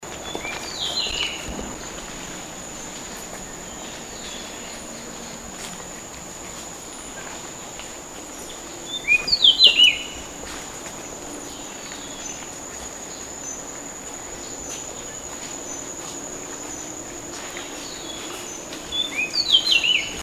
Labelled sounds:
Rufous-breasted Wren (Pheugopedius rutilus)
- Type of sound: song
- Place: Carara National Park, Puntarenas Province, Costa Rica
- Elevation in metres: 20
- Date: 2014-01-19 09:30